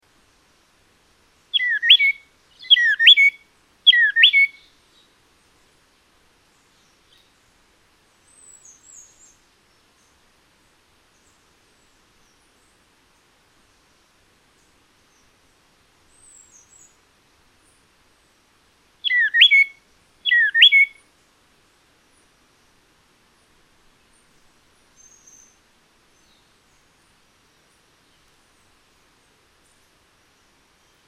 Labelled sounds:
Stripe-breasted Wren (Cantorchilus thoracicus)
- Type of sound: song
- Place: Quebrada Gonzalez, Braulio Carrillo NP, Limon, Costa Rica
- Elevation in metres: 400
- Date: 2011-02-10 09:00